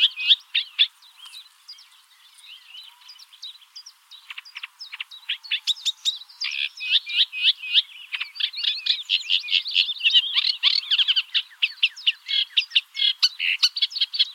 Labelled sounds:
Eurasian Reed Warbler (Acrocephalus scirpaceus)
- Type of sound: song